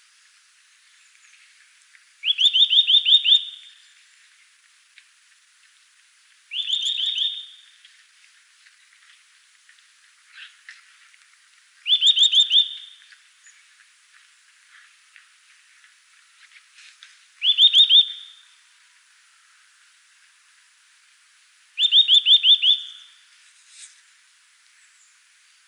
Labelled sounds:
Eurasian Nuthatch (Sitta europaea)
- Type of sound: song